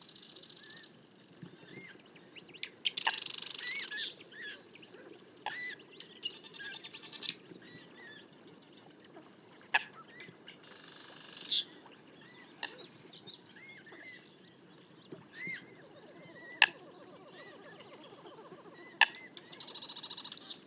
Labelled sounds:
Pied-billed Grebe (Podilymbus podiceps)
- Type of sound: song